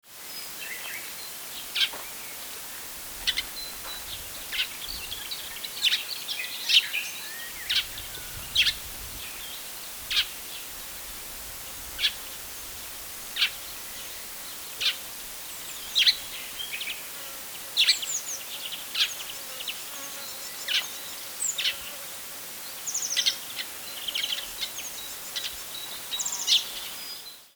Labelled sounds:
Eurasian Tree Sparrow (Passer montanus)
- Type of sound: call
- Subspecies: montanus
- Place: Zemi Valley, Cappadocia, Turkey
- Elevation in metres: 1100
- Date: 2007-04-27 10:00